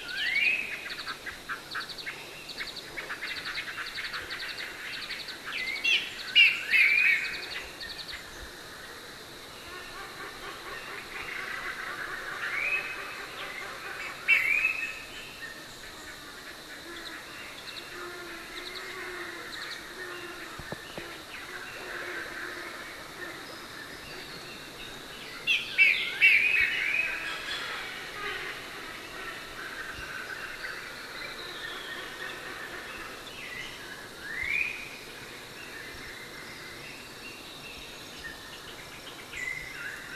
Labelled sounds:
Tanzanian Illadopsis (Illadopsis distans)